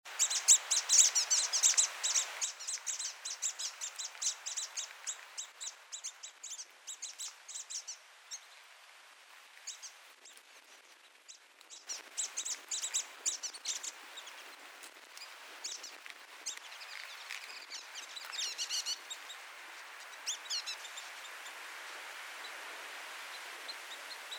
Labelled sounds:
Brown-headed Nuthatch (Sitta pusilla)
- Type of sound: call
- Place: 1 (near Merryville), Beauregard, Louisiana, United States
- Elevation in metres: 30
- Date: 2009-04-29 15:30
- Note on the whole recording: Response to playback from a trio, most excited at start of cut, but then calming down and returning to foraging about 5-8m up in Longleaf Pine woodland, when giving shorter vocalizations and quiet 'chitter' calls (these last probably mostly in flight). Wind